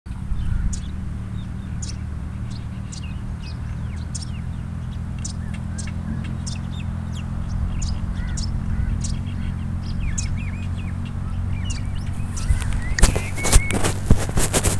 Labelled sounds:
Plain Leaf Warbler (Phylloscopus neglectus)
- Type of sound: call
- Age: adult
- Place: Dhadna, Fujairah, United Arab Emirates
- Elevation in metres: 30
- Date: 2020-12-17 08:30